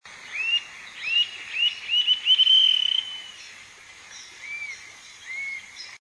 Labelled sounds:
Rufous-tailed Jacamar (Galbula ruficauda)
- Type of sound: call, song
- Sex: female, male
- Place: Ocumare De La Costa De Oro, Aragua, Venezuela
- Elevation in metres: 50
- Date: 2004-02-29 10:00
- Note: Calls and song of two jacamars nesting near Río Comboto. The nest was located in a hole among the roots of a large fallen tree